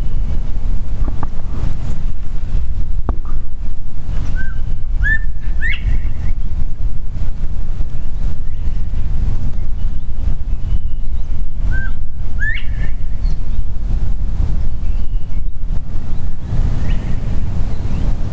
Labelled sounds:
Northern Bobwhite (Colinus virginianus)
- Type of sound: song